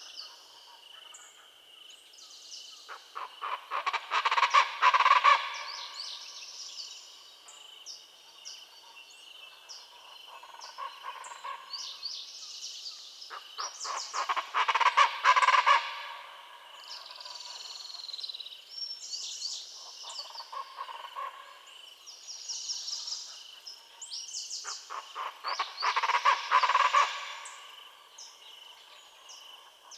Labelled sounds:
West Mexican Chachalaca (Ortalis poliocephala)
- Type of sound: song